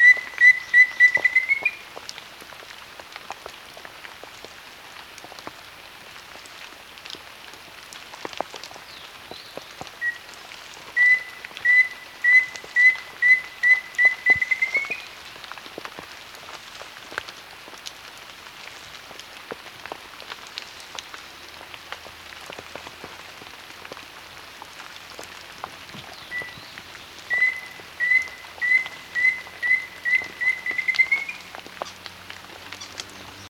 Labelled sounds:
Chestnut-naped Antpitta (Grallaria nuchalis)
- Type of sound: song